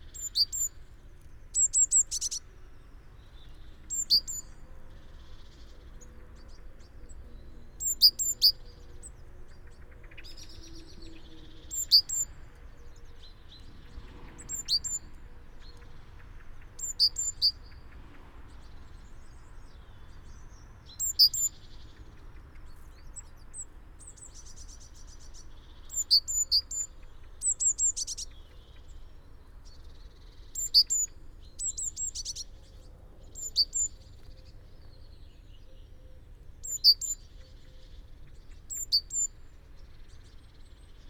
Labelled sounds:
Great Tit (Parus major)